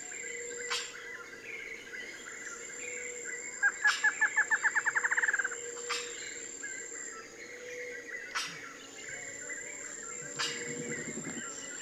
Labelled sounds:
Crested Oropendola (Psarocolius decumanus)